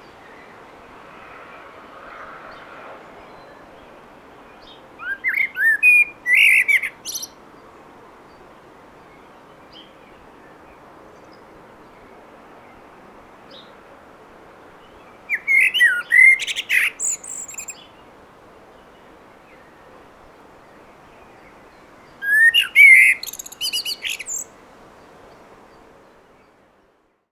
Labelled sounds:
Common Blackbird (Turdus merula)
- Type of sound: song